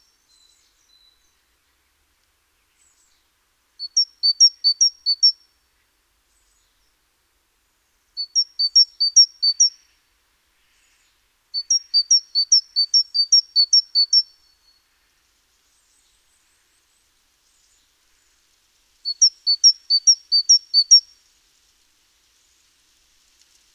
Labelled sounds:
Great Tit (Parus major)
- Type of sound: song